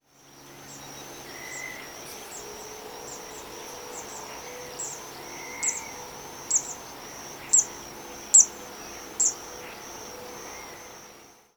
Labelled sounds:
Zitting Cisticola (Cisticola juncidis)
- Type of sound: flight call
- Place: Marjal dels Moros (Sagunt), Valencia, Comunidad Valenciana, Spain
- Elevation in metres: 0
- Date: 2020-06-18 09:15